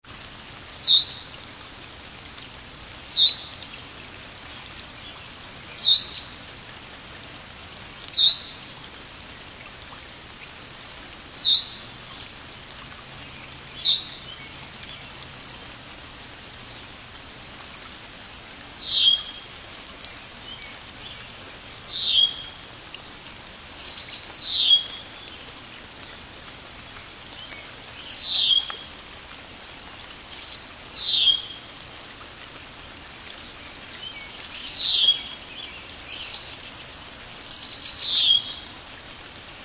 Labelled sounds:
Red-winged Blackbird (Agelaius phoeniceus)
- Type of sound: call
- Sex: male
- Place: Montlake Fill, Seattle, Washington, United States
- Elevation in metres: 10
- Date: 2011-05-14 05:00
- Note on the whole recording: Two types of whistles from adult male - very buzzy dialect of male whistles in this area